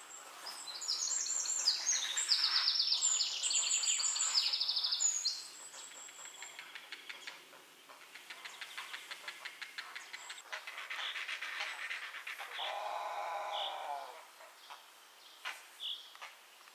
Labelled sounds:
Grey Heron (Ardea cinerea)